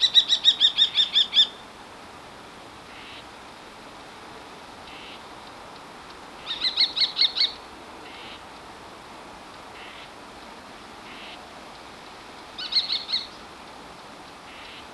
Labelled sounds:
Common Kestrel (Falco tinnunculus)
- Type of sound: call